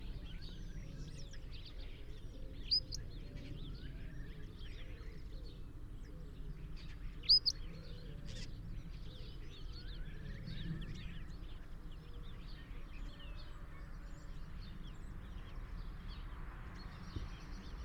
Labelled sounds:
Dunnock (Prunella modularis)
- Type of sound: song
- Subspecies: modularis
- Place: Ryedale District (near Helperthorpe), North Yorkshire, England, United Kingdom
- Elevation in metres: 80
- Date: 2019-01-30 07:54
- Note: Dunnock song ... not filtered ... parabolic ... background noise ... song ... but not quite